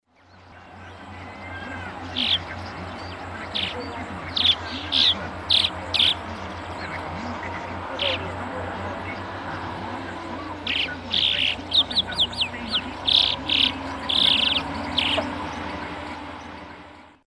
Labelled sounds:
Grey-breasted Martin (Progne chalybea)
- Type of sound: song
- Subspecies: chalybea
- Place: Manabí: S of San Vicente, Ecuador
- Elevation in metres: 0
- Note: Moore et al. 2013: Bird Sounds of Ecuador DVD Perched. Edited